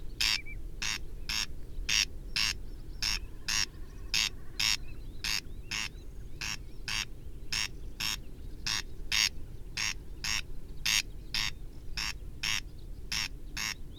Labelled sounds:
Corn Crake (Crex crex)
- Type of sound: song